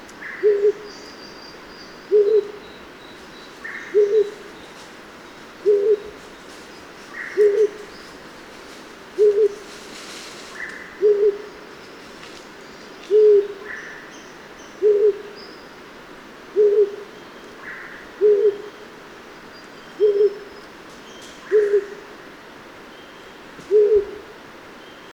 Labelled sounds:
Brush Bronzewing (Phaps elegans)
- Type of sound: song